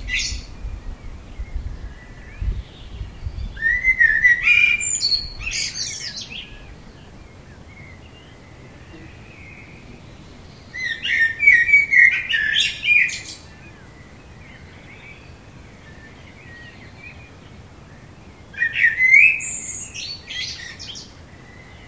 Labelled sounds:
Common Blackbird (Turdus merula)
- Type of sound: song